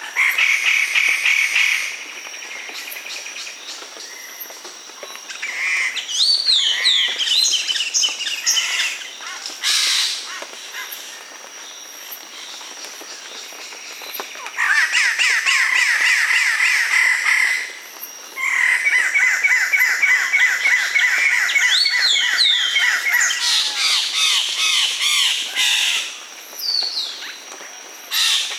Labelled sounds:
Standardwing (Semioptera wallacii)
- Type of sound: song